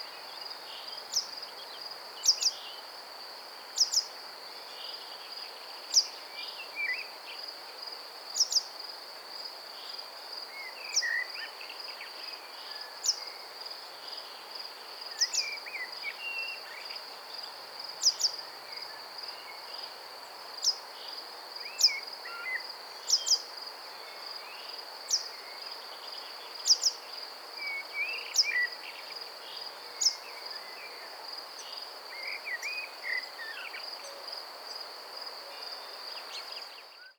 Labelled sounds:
Common Chaffinch (Fringilla coelebs)
- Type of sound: call